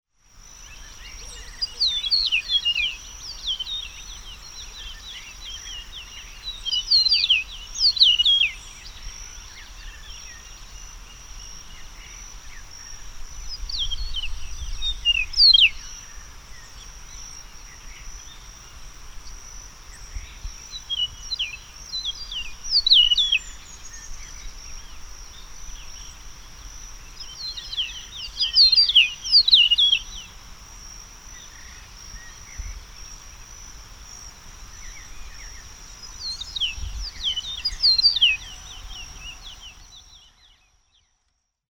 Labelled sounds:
Eastern Meadowlark (Sturnella magna)
- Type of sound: song
- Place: Road to Las Nubes, Pérez Zeledón, San José, Costa Rica
- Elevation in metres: 1000
- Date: 2018-07-09 07:25
- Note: Singing in scrubby pasture/mixed agricultural habitat. Ssp probably alticola based on range